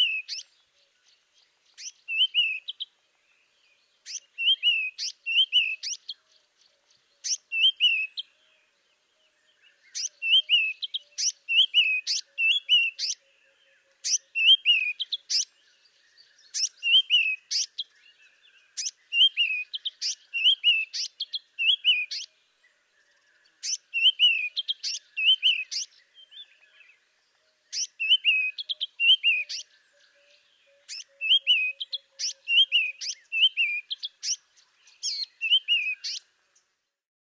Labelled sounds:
White-browed Scrub Robin (Cercotrichas leucophrys)